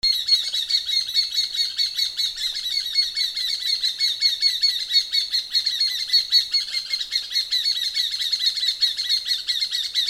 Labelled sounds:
Heart-spotted Woodpecker (Hemicircus canente)
- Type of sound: call
- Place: Cambodia Prey Srorng Community Forest, Oddar Meanchey Province, Cambodia
- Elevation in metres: 60
- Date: 2010-11-18 07:25